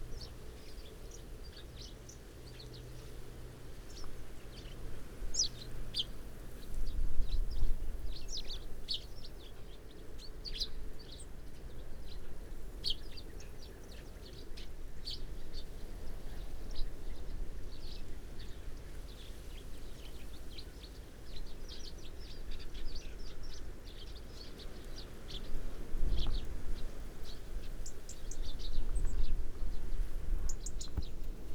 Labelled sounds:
Eurasian Tree Sparrow (Passer montanus)
- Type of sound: call